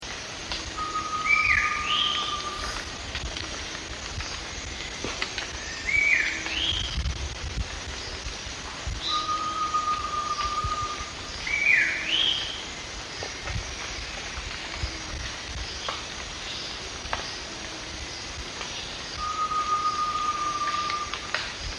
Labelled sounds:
Amazonian Pygmy Owl (Glaucidium hardyi)
- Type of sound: song
- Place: Tuichi-Hondo, 30 km se of Chalalan; Madidi NP, La Paz, Bolivia
- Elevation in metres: 350
- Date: 2001-02-25 6:19
- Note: At dawn